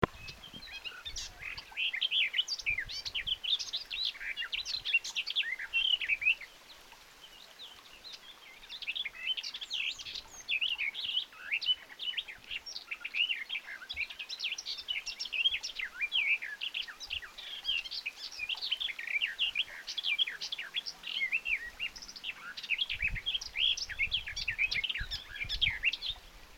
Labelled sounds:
Garden Warbler (Sylvia borin)
- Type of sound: song
- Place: La virgen de la Vega, Teruel, Aragón, Spain
- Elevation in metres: 1400
- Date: 2021-07-04 11:30